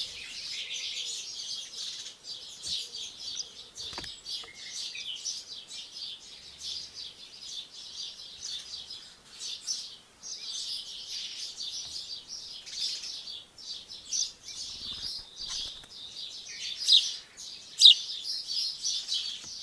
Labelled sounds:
House Sparrow (Passer domesticus)